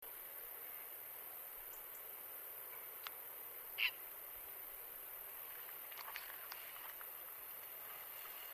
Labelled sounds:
Purple Heron (Ardea purpurea)
- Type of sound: flight call
- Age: juvenile
- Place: Salreu, Estarreja, Aveiro, Portugal
- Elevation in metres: 10
- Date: 2016-09-10 19:46